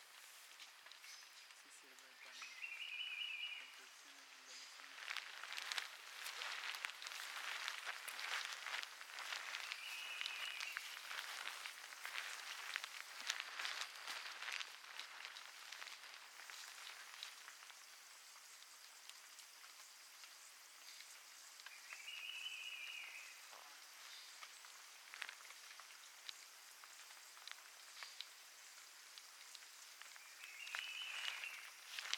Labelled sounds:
Bright-rumped Attila (Attila spadiceus)
- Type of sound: song
- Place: Reserva El Jaguar, Jinotega, Nicaragua
- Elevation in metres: 1300
- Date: 2017-03-06 07:15